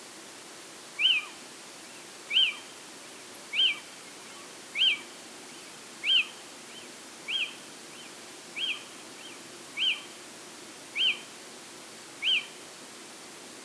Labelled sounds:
Little Owl (Athene noctua)
- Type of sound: call
- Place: Tramelo (X), Aljezur, Faro, Portugal
- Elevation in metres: 100
- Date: 2020-10-10 03:30